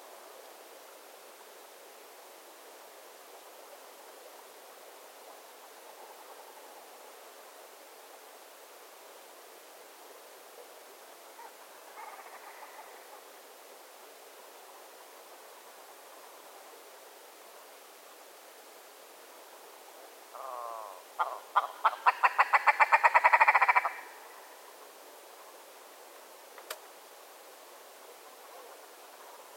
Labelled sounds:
Willow Ptarmigan (Lagopus lagopus)
- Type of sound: song